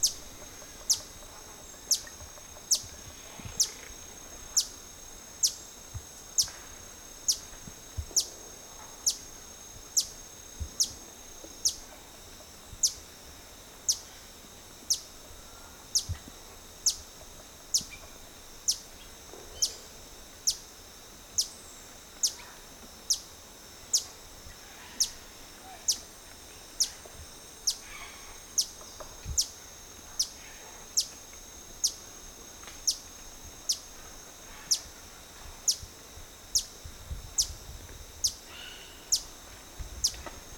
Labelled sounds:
Gould's Jewelfront (Heliodoxa aurescens)
- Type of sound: song
- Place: Mato Grosso, Alta Floresta, Cristalino Lodge. Secret Garden., Brazil
- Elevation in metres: 260
- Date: 2020-04-02 07:50
- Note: A female-plumaged individual, perched at 1.5 m high, on a rocky outcrop with decidual forest, inside a terra firme area